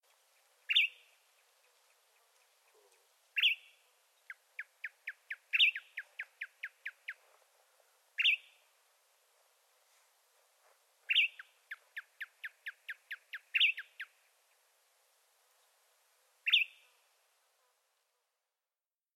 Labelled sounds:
Superciliated Wren (Cantorchilus superciliaris)
- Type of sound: call
- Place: Zapotillo (near relleno sanitario), Loja, Ecuador
- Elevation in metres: 300
- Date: 2015-01-20 09:30